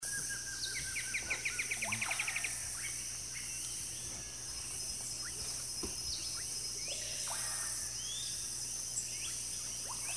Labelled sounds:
Dugand's Antwren (Herpsilochmus dugandi)
- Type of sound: song
- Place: Sacha Lodge, Sucumbios, Ecuador
- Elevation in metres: 250
- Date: 2006-08-05 07:10
- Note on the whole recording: Response to playback (presumably, about 5-8 min after playback) from a male about 25-30m up in a tree adjacent to the Ceiba that houses the wooden platform